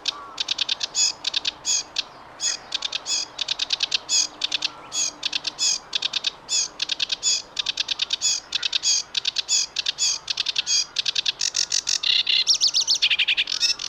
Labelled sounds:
Sedge Warbler (Acrocephalus schoenobaenus)